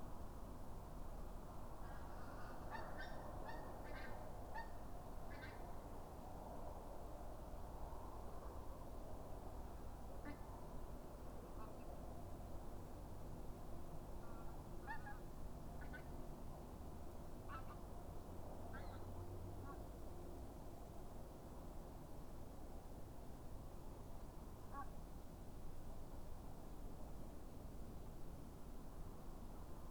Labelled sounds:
Pink-footed Goose (Anser brachyrhynchus)
- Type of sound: nocturnal flight call